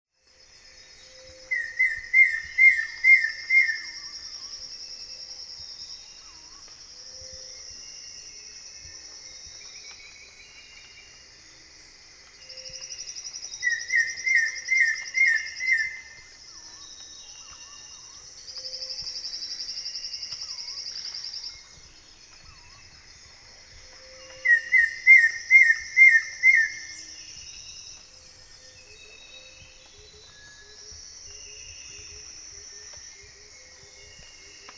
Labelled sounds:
White-shouldered Antbird (Percnostola melanoceps)
- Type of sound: song
- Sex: male
- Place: Sani Lodge, Sucumbíos Province, Ecuador
- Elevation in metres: 240
- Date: 2018-04-04 06:23
- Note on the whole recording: Male singing from a vine tangle in partially flooded forest about 3m from ground level and lower